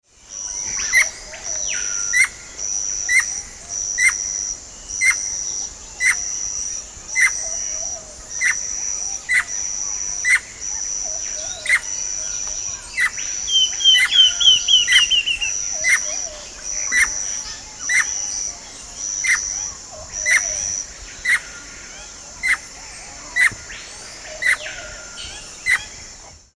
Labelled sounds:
Black-bellied Cuckoo (Piaya melanogaster)
- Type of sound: song
- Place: ExplorNapo and ACTS, Loreto, Peru
- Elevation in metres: 100
- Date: 2011-08-09 7:21
- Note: Single bird in tall emergent canopy tree. Same bird as next cut